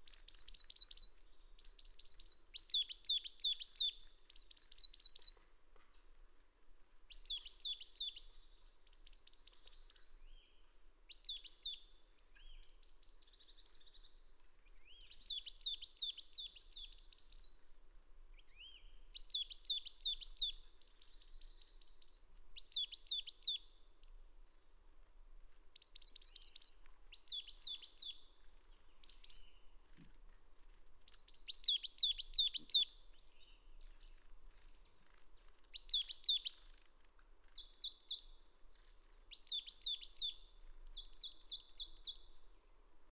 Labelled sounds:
Coal Tit (Periparus ater)
- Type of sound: song